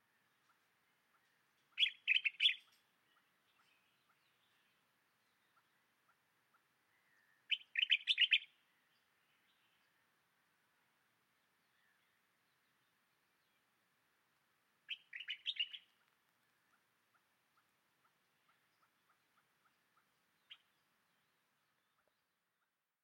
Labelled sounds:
Common Bulbul (Pycnonotus barbatus)
- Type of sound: song
- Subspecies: inornatus
- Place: Langue de Barbarie NP, Saint-Louis, Senegal
- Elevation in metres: 0
- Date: 2016-04-02 07:00
- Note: Single bird singing at dawn